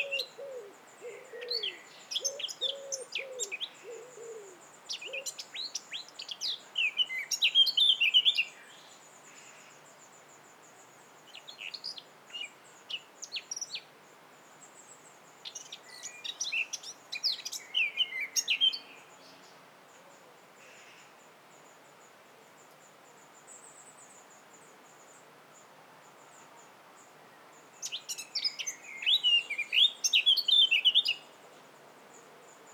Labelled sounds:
Eurasian Blackcap (Sylvia atricapilla)
- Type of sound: song